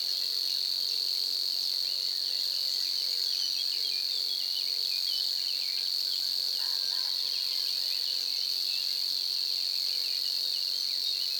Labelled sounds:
Savi's Warbler (Locustella luscinioides)